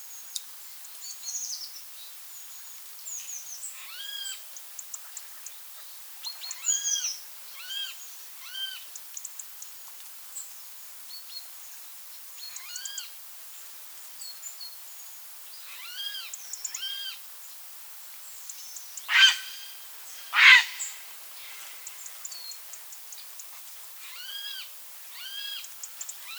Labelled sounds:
Water Rail (Rallus aquaticus)
- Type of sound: call